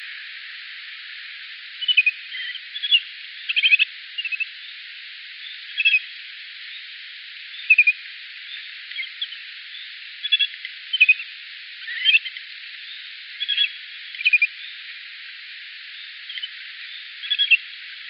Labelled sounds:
Little Grebe (Tachybaptus ruficollis)
- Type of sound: call
- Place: Viellenave-d'Arthez, Pyrénées-Atlantiques, Aquitaine, France
- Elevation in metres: 150
- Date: 2012-08-16 20:00
- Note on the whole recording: About fifteen birds feeding on the lake